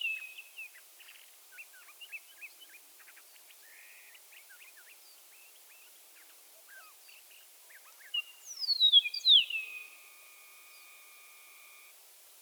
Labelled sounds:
Eastern Meadowlark (Sturnella magna)
- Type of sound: song